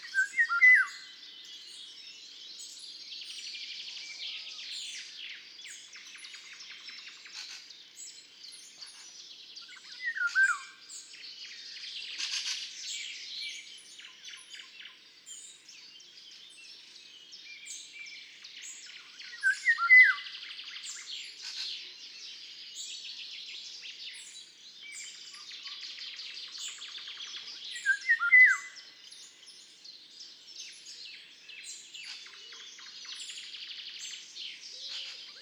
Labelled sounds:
Eurasian Golden Oriole (Oriolus oriolus)
- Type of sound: song